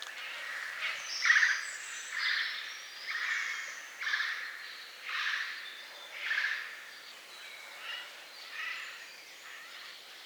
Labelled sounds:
Eurasian Jay (Garrulus glandarius)
- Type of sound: interaction calls, nuptial period
- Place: Chassey, Côte-d'Or, Bourgogne-Franche-Comté, France
- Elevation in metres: 340
- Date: 2023-04-04 08:30
- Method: in the hand